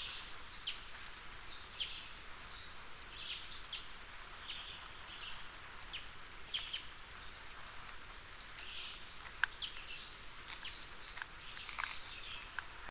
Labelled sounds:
Brazilian Tanager (Ramphocelus bresilia)
- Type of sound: call